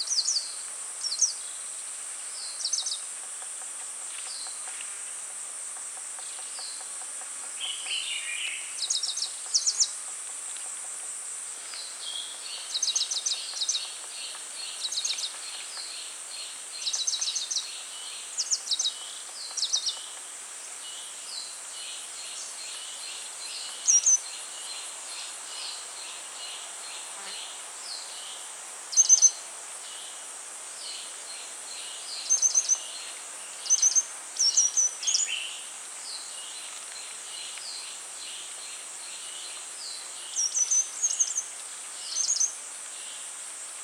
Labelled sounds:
Fire-capped Tit (Cephalopyrus flammiceps)